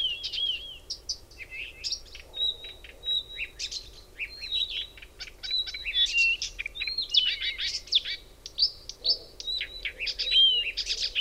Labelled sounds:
Blyth's Reed Warbler (Acrocephalus dumetorum)